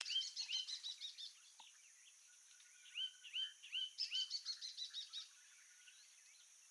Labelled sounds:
Long-billed Forest Warbler (Artisornis moreaui)
- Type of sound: song
- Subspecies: sousae
- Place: Lago, Niassa, Mozambique
- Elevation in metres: 1800
- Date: 2016-11-24 11:00